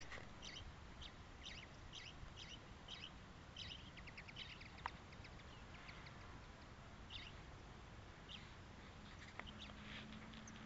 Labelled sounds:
Common Linnet (Linaria cannabina)
- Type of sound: begging call
- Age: juvenile
- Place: Urzhumskoye lesnichestvo, Zvenigovsky District, Mari El Republic, Russian Federation
- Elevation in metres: 70
- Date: 2013-08-13 10:00